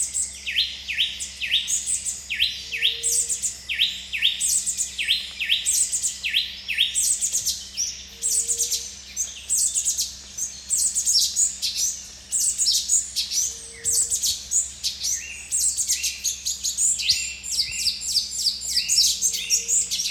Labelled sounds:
Ochre-breasted Tanager (Chlorothraupis stolzmanni)
- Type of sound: dawn song